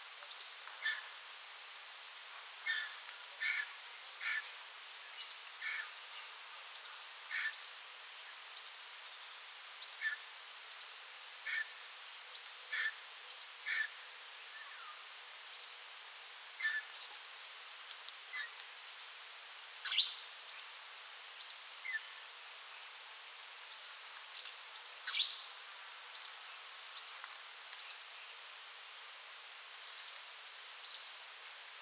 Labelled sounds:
Eurasian Crag Martin (Ptyonoprogne rupestris)